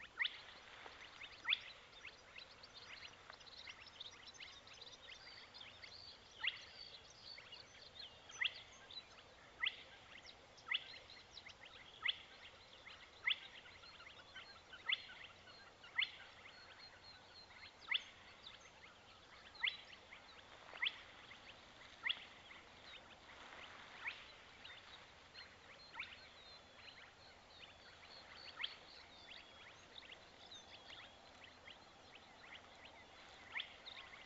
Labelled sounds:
Spotted Crake (Porzana porzana)
- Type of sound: song